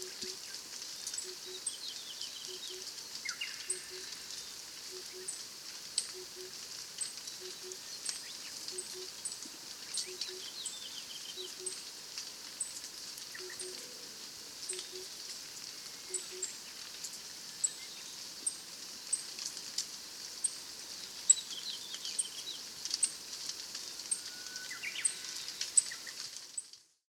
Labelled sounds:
Grey Bunting (Emberiza variabilis)